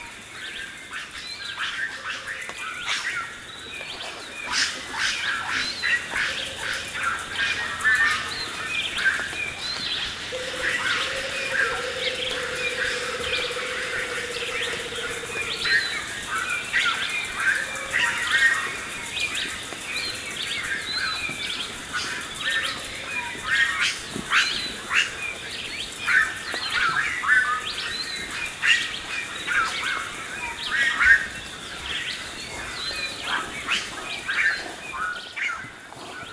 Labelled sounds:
Piratic Flycatcher (Legatus leucophaius)
- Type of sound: song
- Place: PP Urugua-i, Misiones, Argentina
- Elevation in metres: 320
- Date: 2018-12-02 06:00
- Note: Cerca de dormidero de Cacicus haemorrhous en Seccional Uruzú. Near colony of Cacicus haermorrhous in Seccional Uruzú